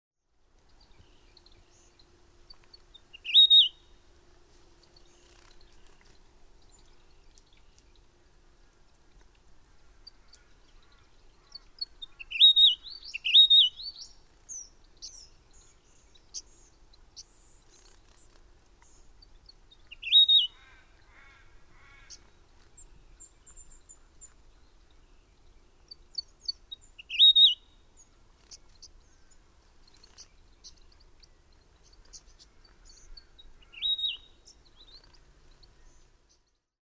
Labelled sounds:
Weebill (Smicrornis brevirostris)
- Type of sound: call
- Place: Cooltong Conservation Park, Berri, South Australia, Australia
- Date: 2023-10-22 07:00